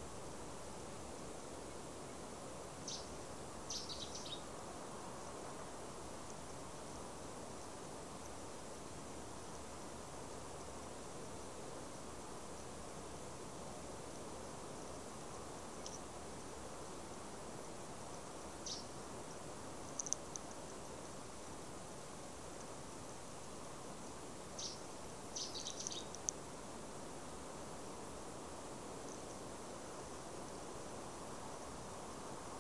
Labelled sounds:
Cetti's Warbler (Cettia cetti)
- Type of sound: song